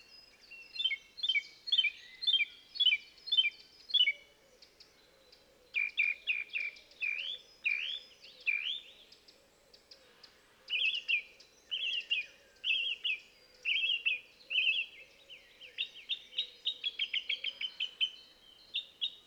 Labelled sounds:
Song Thrush (Turdus philomelos)